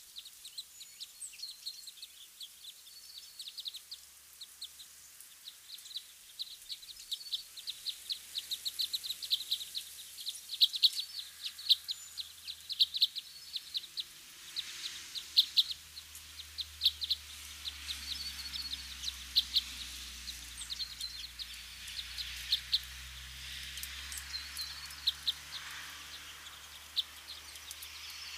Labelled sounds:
Red Crossbill (Loxia curvirostra)